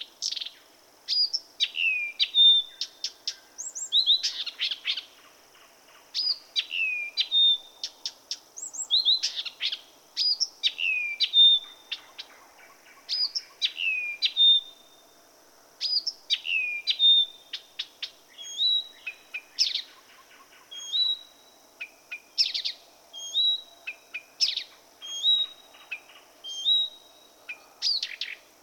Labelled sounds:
Blyth's Reed Warbler (Acrocephalus dumetorum)